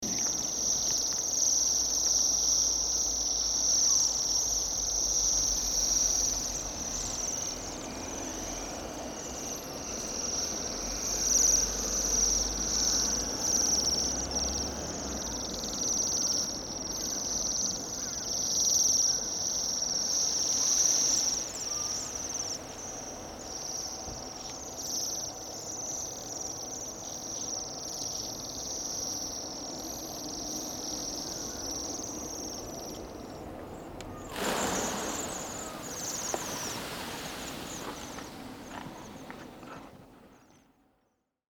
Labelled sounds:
Bohemian Waxwing (Bombycilla garrulus)
- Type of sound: call, song
- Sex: female, male
- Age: adult
- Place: Hamar, Hedmark, Norway
- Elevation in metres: 200
- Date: 2019-12-26 14:50
- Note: Group of about 50 -75, feeding, and frightened by a Perigine Falcon